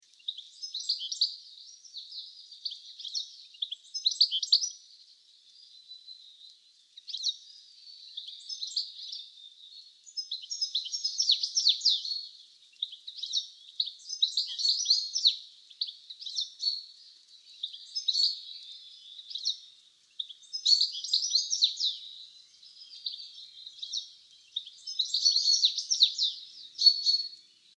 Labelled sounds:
European Goldfinch (Carduelis carduelis)
- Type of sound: song